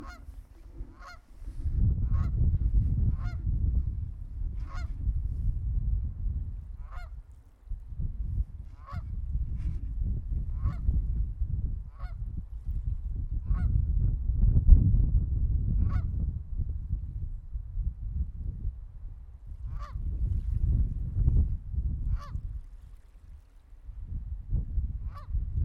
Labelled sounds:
Canada Goose (Branta canadensis)
- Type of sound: call
- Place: Sandy Hook, Monmouth Co., NJ, United States
- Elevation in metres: 0
- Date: 2021-02-12 07:30